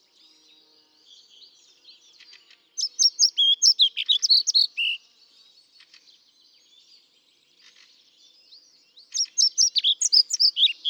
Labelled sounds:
European Pied Flycatcher (Ficedula hypoleuca)
- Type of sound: song